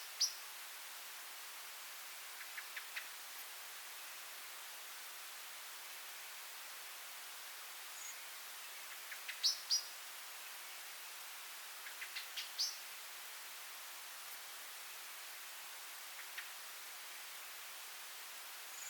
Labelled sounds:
Common Blackbird (Turdus merula)
- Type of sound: call